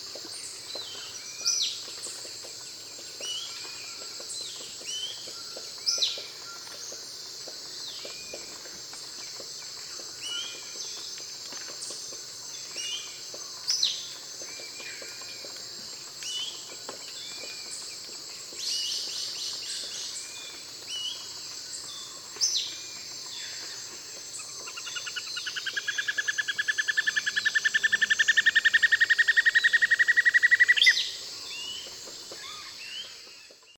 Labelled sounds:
Greyish Mourner (Rhytipterna simplex)
- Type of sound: song